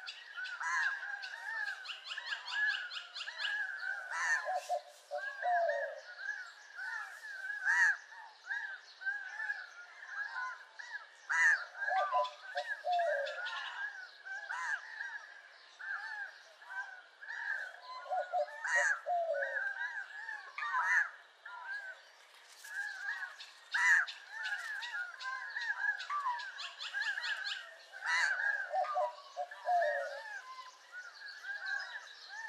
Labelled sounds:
Sinaloa Crow (Corvus sinaloae)
- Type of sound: call